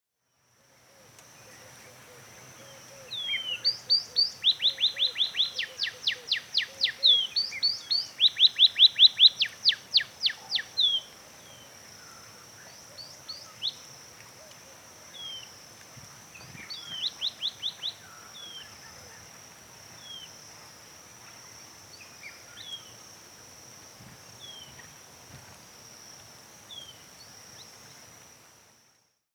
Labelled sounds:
Striped Pipit (Anthus lineiventris)
- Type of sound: song
- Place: Makhado Local Municipality (near Louis Trichardt), Vhembe District Municipality, Limpopo, South Africa
- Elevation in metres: 1100
- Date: 2023-09-01 17:00